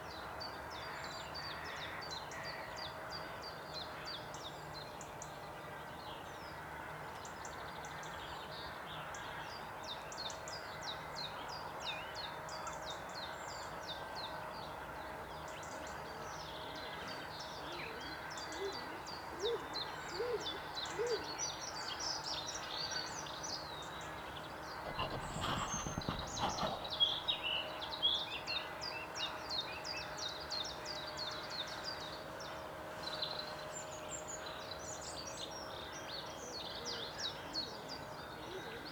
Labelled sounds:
Stock Dove (Columba oenas)
- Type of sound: song